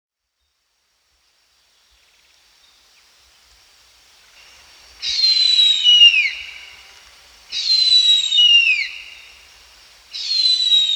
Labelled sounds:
Harpy Eagle (Harpia harpyja)
- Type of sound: song
- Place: Rio Grande, Sierra de Imataca, Bolivar, Venezuela
- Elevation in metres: 300
- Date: 2006-12-11 7:00
- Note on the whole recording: Adult at nest